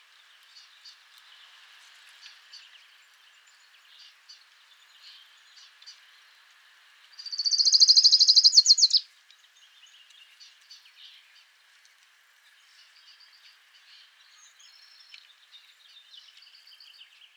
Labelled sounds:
Lucy's Warbler (Leiothlypis luciae)
- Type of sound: song